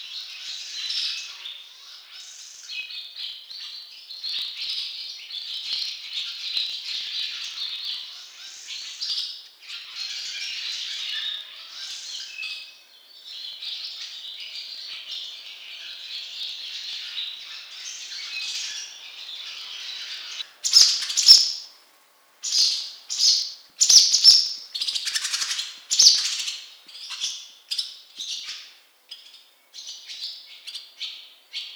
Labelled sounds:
Barn Swallow (Hirundo rustica)